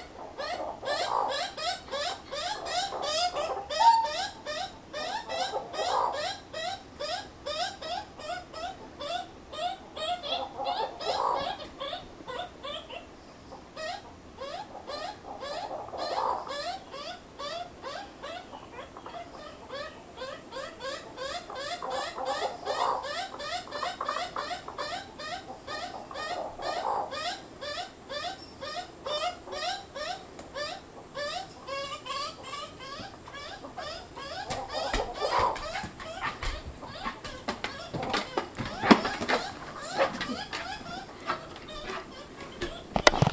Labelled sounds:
Black Butcherbird (Melloria quoyi)